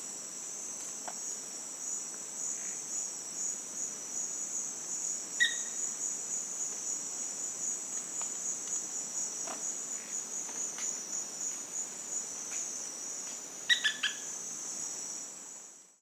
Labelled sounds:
Boat-billed Tody-Tyrant (Hemitriccus josephinae)